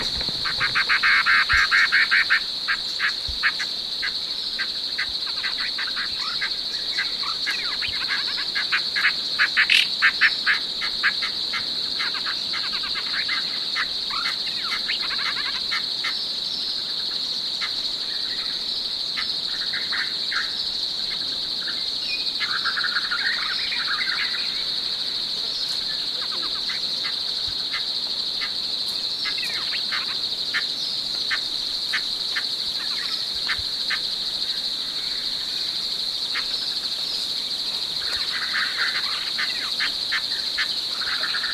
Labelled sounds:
Tanzanian Illadopsis (Illadopsis distans)
- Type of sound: call, song
- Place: Amani_East_Usambara_Tanzania, Tanzania
- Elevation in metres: 1005
- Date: 2022-05-23 00:00
- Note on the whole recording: Four birds